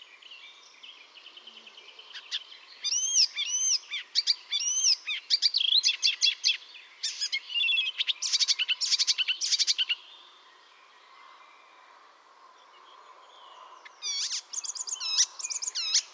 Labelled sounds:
Icterine Warbler (Hippolais icterina)